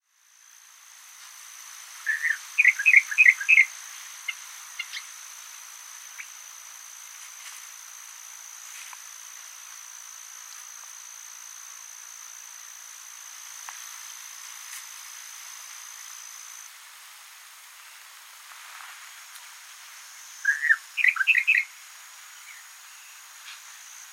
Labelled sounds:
Lesser Swamp Warbler (Acrocephalus gracilirostris)
- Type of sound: song
- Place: Shaw Park, Bathurst District, Eastern Cape, South Africa
- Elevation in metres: 70
- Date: 2019-05-11 14:28